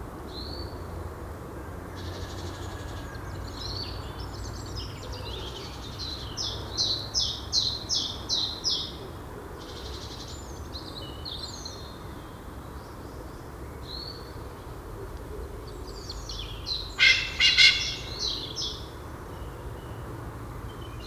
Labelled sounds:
Lady Amherst's Pheasant (Chrysolophus amherstiae)
- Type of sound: call